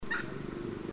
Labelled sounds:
Malabar Pied Hornbill (Anthracoceros coronatus)
- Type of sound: call
- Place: Sancordem VP (near Surla), North Goa, Goa, India
- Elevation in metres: 60
- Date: 2014-05-09 10:00